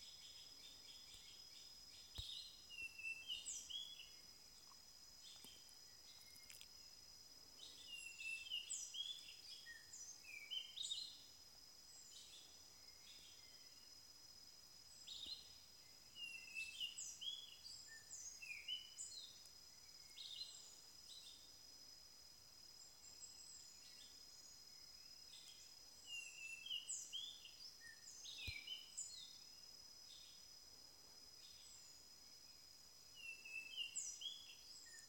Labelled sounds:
Orange Ground Thrush (Geokichla gurneyi)
- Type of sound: call